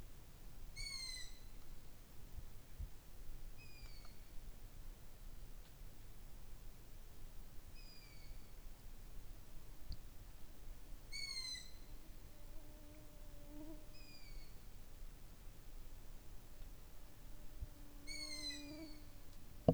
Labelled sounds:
Long-eared Owl (Asio otus)